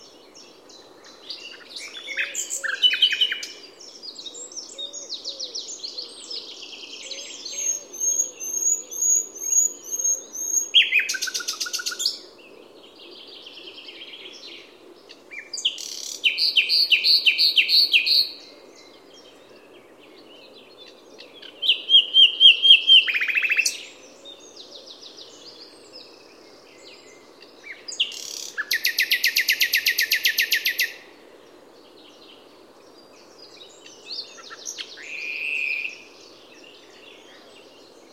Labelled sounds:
Common Nightingale (Luscinia megarhynchos)
- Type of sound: song
- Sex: male
- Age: adult
- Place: Castor Hanglands NNR, near Peterborough, England, United Kingdom
- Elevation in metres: 40
- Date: 2020-04-23 08:00
- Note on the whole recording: A 300Hz low-cut filter was used during recording, no other processing apart from conversion to MP3. Singing in thick blackthorn scrub close to main path